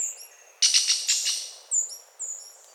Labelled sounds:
Squirrel Cuckoo (Piaya cayana)
- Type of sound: flight call
- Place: road to the Rio Cuyuni east of Tumeremo, Bolivar, Venezuela
- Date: 2006-12-30 10:00